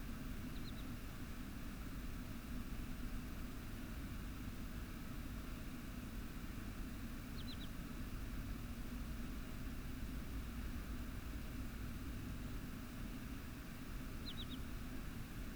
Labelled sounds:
Wood Sandpiper (Tringa glareola)
- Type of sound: nocturnal flight call